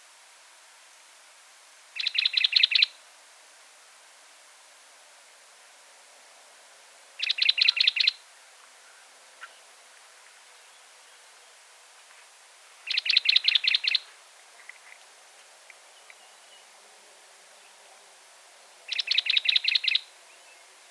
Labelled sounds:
Juniper Titmouse (Baeolophus ridgwayi)
- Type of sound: call